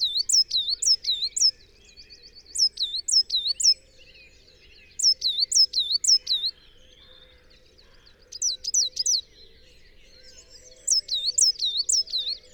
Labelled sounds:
Coal Tit (Periparus ater)
- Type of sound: song